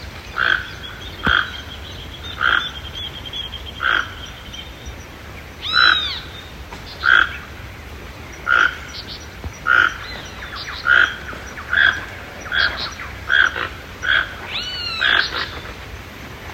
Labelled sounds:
Toco Toucan (Ramphastos toco)
- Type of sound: song
- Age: adult
- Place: Bella Vista, Amambay, Paraguay
- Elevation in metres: 190
- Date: 2023-09-30 09:30